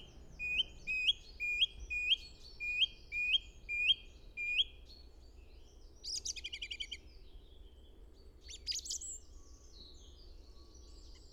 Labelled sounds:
Song Thrush (Turdus philomelos)
- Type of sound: song